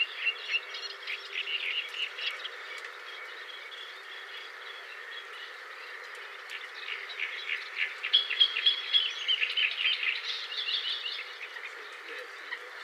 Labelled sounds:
Great Reed Warbler (Acrocephalus arundinaceus)
- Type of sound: song